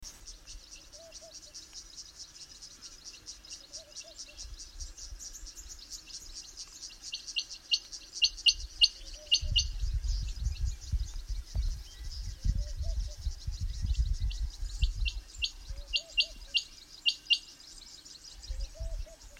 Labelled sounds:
Harlequin Quail (Coturnix delegorguei)
- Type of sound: song
- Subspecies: histrionica
- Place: Lobata, São Tomé, Sao Tome
- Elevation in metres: 10
- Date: 2019-01-17 10:51
- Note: Recording not modified. 2-3 birds singing from within dried vegetation c 30 cm tall. Habitat dune-like, slightly hilly, with small flat patches that held the quails, and marshes nearby